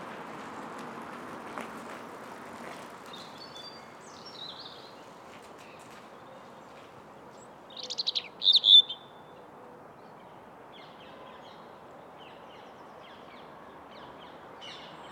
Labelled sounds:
European Robin (Erithacus rubecula)
- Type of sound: song